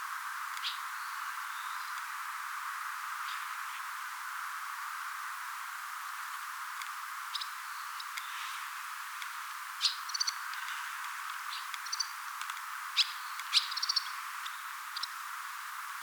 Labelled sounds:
Barn Swallow (Hirundo rustica)
- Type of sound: call